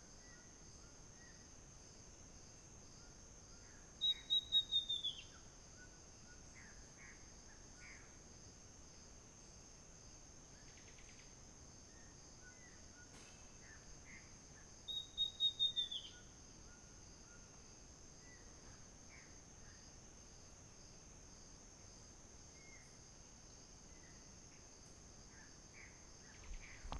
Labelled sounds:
Southern Chestnut-tailed Antbird (Sciaphylax hemimelaena)
- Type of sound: ? song